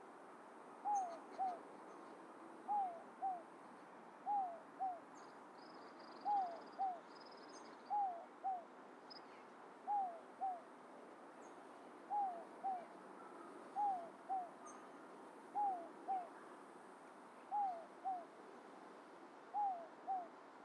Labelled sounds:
Inca Dove (Columbina inca)
- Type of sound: song